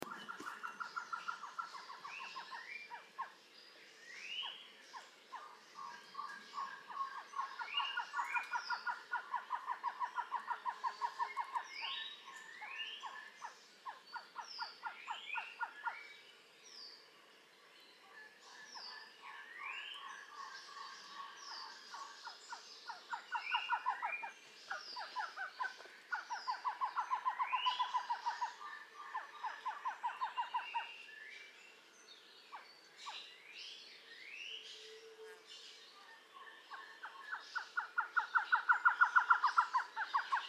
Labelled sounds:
Citreoline Trogon (Trogon citreolus)
- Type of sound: song
- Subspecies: citreolus
- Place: Tecuitata (pueblo), Nayarit, Mexico
- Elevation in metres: 500
- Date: 2019-04-28 08:12